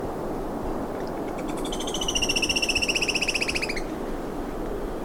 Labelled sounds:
Black-throated Tody-Tyrant (Hemitriccus granadensis)
- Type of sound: song
- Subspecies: pyrrhops
- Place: Paucartambo Province, Cusco, Peru
- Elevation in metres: 1500
- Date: 2014-09-02 09:30
- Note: Calling at the edge of Manu Road